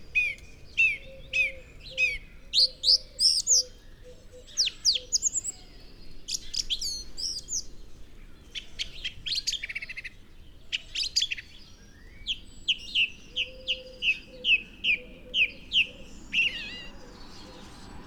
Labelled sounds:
Song Thrush (Turdus philomelos)
- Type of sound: song